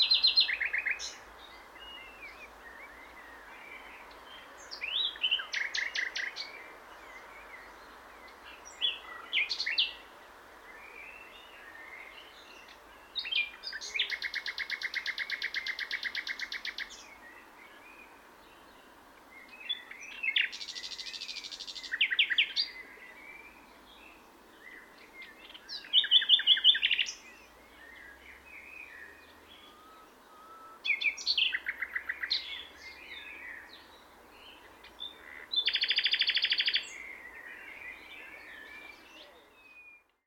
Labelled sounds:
Common Nightingale (Luscinia megarhynchos)
- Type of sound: song